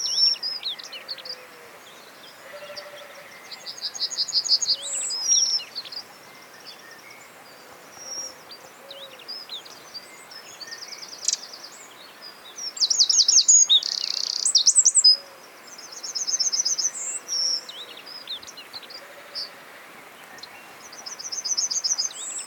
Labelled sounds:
Yellowhammer (Emberiza citrinella)